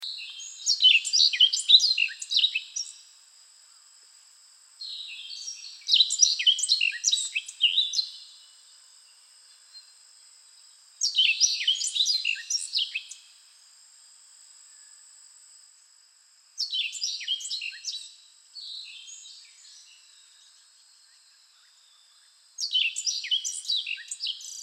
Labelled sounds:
Orange-billed Nightingale-Thrush (Catharus aurantiirostris)
- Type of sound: song
- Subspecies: clarus
- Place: Arroyo Hondo, Km 260 on Carretera 16 west of Yécora, Sonora, Mexico
- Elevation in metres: 1600
- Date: 2019-07-29 17:13